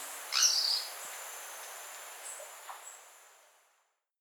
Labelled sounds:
Green Manakin (Cryptopipo holochlora)
- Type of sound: call
- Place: Reserva Natural La Isla Escondida, Orito, Putumayo, Colombia
- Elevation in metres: 850
- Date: 2020-12-08 10:00